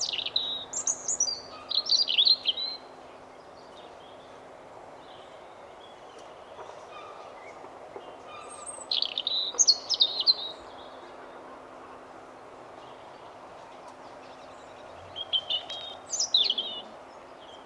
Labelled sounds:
European Robin (Erithacus rubecula)
- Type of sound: song